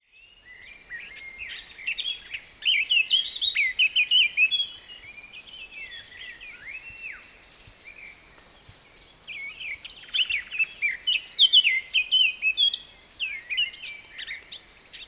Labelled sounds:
Eurasian Blackcap (Sylvia atricapilla)
- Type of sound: song
- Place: Gaillac, Tarn, Occitanie, France
- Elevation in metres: 240
- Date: 2017-05-30 21:10